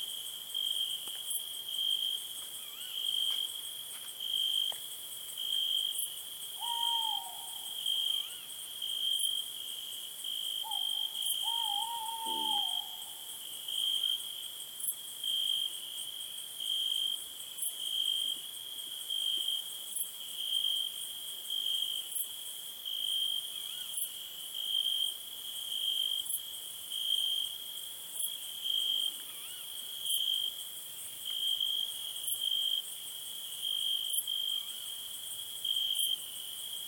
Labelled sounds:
Tawny Owl (Strix aluco)
- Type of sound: song